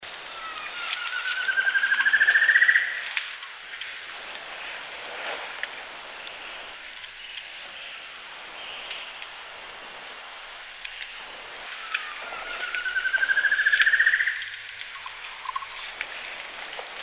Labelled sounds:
Common Paradise Kingfisher (Tanysiptera galatea)
- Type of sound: song
- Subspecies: minor
- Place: Km14 Boystown Road, Kiunga, Western Province, Papua New Guinea
- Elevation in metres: 30
- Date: 2007-06-22 14:38